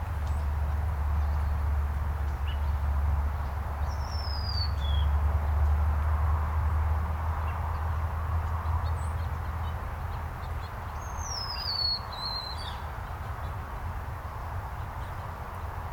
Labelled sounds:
Golden-crowned Sparrow (Zonotrichia atricapilla)
- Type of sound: song
- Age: adult
- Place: Vancouver Island (near Victoria), Capital, British Columbia, Canada
- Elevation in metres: 20
- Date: 2021-09-27 17:00
- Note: Two brief calls from single individual hidden in nearby bush